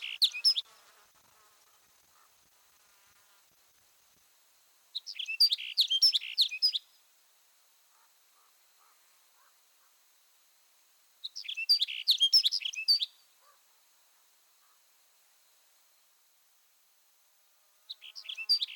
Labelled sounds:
Bell's Sparrow (Artemisiospiza belli)
- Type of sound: song